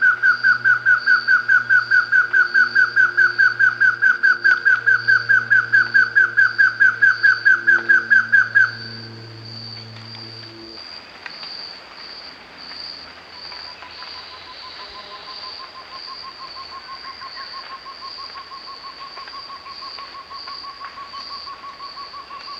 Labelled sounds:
Schwartz's Antthrush (Chamaeza turdina)
- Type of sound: song